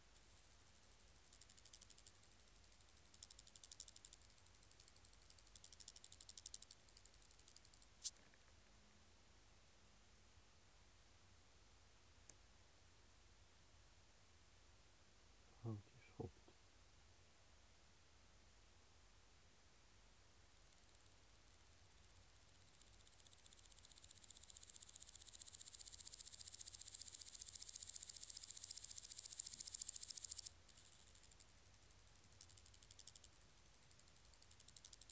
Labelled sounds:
Woodland Grasshopper (Omocestus rufipes)